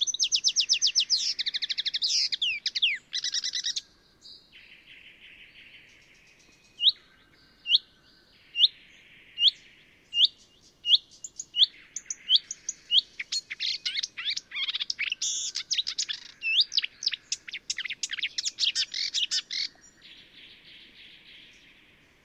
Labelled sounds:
Marsh Warbler (Acrocephalus palustris)
- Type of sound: Song